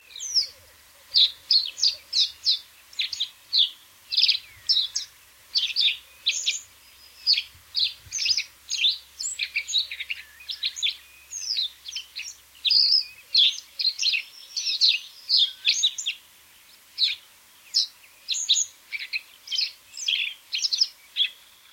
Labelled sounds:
Common Reed Bunting (Emberiza schoeniclus)
- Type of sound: song
- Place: Keskisenlampi, Joutsa, Central Finland, Finland
- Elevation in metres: 100
- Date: 2007-03-31 07:00